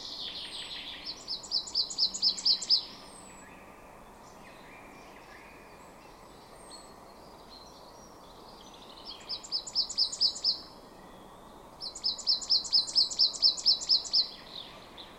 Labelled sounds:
Coal Tit (Periparus ater)
- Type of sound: song